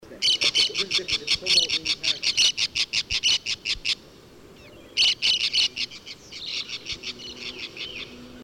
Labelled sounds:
Cobalt-winged Parakeet (Brotogeris cyanoptera)
- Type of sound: flight call
- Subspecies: cyanoptera
- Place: Napo: Tena, Ecuador
- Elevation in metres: 500
- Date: 1990-11-08